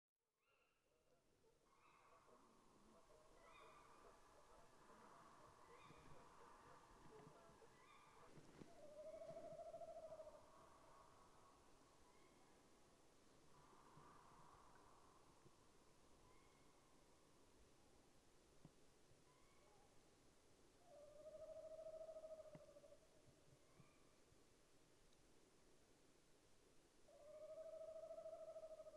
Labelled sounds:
Tawny Owl (Strix aluco)
- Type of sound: call, song
- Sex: female, male
- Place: Ryholm, Västergötland, Sweden
- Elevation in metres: 90
- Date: 2015-03-21 19:36